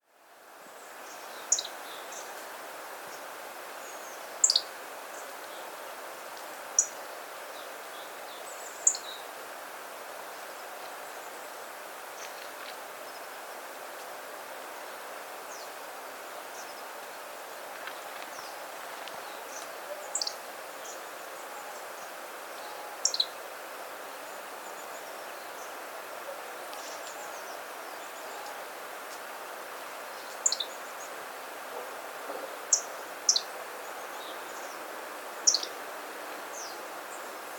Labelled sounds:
Yellowhammer (Emberiza citrinella)
- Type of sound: call
- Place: Porvarinlahti, Helsinki, Uusimaa, Finland
- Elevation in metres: 0
- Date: 2020-09-25 12:30
- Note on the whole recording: "Dsrllt" and "dsk" calls